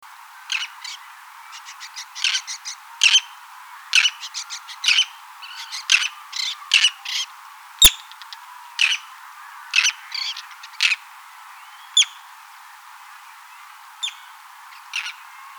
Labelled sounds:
Roseate Tern (Sterna dougallii)
- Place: South Shields Pier, United Kingdom
- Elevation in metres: 2
- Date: 2009-08-08 13:55
- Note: Adult and juvenile flew in and landed on rocks nearby